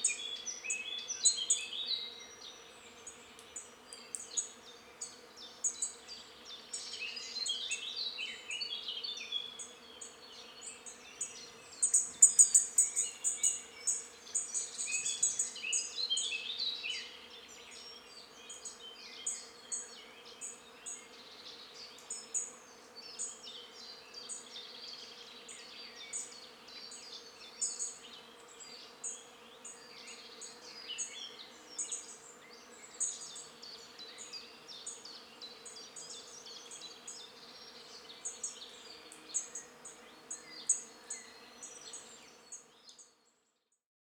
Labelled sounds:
Hawfinch (Coccothraustes coccothraustes)
- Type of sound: begging call